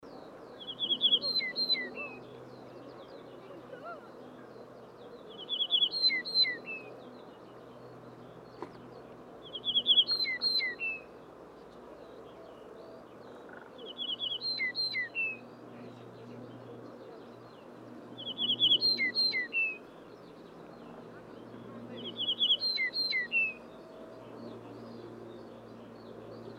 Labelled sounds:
Yellow-breasted Bunting (Emberiza aureola)
- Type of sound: call, song
- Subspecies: aureola
- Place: Mongolia-, Mongolia
- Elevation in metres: 1250
- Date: 2013-06-10 15:01